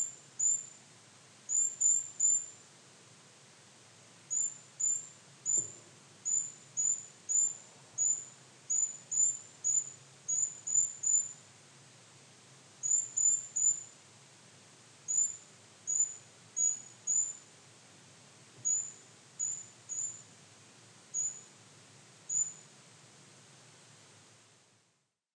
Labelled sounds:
Goldcrest (Regulus regulus)
- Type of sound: call